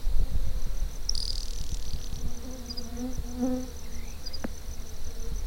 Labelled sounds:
Sickle-winged Nightjar (Eleothreptus anomalus)
- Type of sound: song
- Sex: male
- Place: Reserva Natural Rincón de Santa María. Ituzaingó, Corrientes, Argentina
- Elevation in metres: 90
- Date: 2011-09-29 21:00